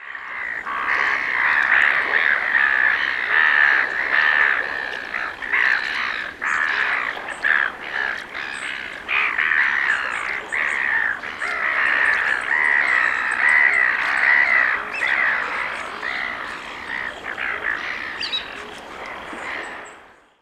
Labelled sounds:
Silver Gull (Chroicocephalus novaehollandiae)
- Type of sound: call
- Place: South Bruny, Tasmania, Australia
- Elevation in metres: 0
- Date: 2014-11-20 07:30